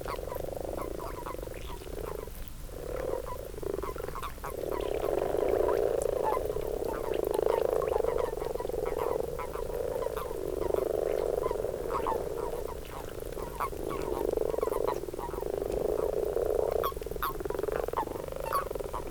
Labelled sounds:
Common Frog (Rana temporaria)
- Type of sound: advertisement call